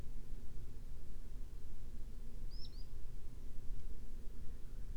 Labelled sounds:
Common Sandpiper (Actitis hypoleucos)
- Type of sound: nocturnal flight call
- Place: Minnertsga, Waadhoeke, Friesland, Netherlands
- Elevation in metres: 0
- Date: 2023-06-06 04:00